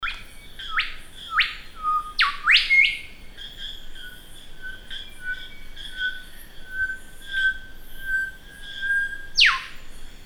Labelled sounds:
Oriole Whistler (Pachycephala orioloides)
- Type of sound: song
- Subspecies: cinnamomea
- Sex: male
- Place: Chupukama Ridge Guadalcanal 1320m, Solomon Islands
- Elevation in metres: 1320
- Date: 2015-09-15 06:18